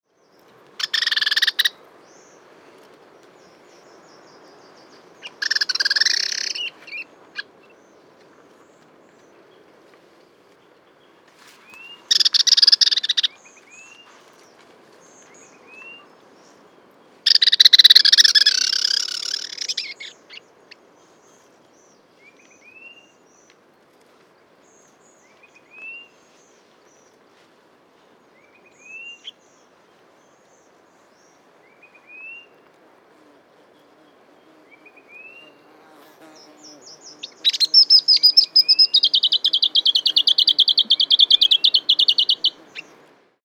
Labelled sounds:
Thamnornis (Thamnornis chloropetoides)
- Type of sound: call
- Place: La Table, E of Toliara, Toliara Prov., Madagascar
- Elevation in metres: 100
- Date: 2015-11-04 16:12